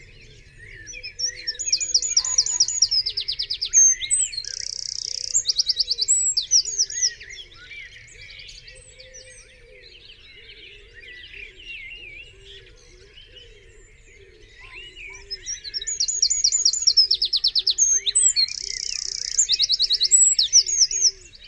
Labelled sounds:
Eurasian Wren (Troglodytes troglodytes)
- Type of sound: song